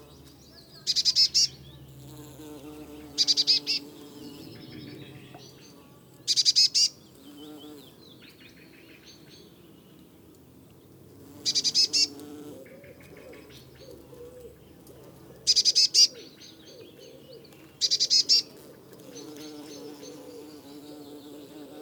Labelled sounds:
Eurasian Blue Tit (Cyanistes caeruleus)
- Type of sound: song